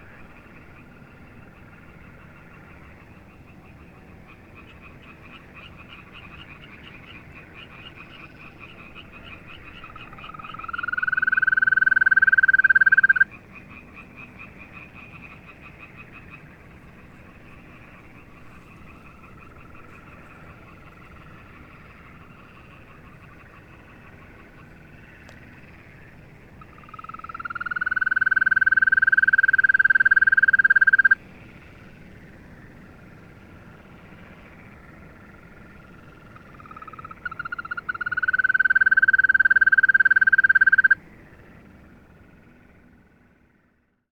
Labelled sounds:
Green Toad (Bufotes viridis)
- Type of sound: advertisement call